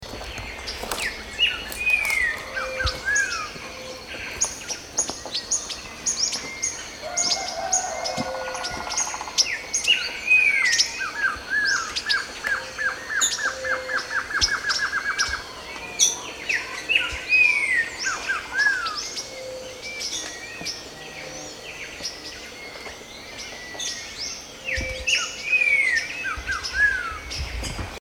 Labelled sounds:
Blue-grey Saltator (Saltator coerulescens)
- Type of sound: song
- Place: Humaitá, Amazonas, Brazil
- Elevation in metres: 40
- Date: 2018-08-14 09:30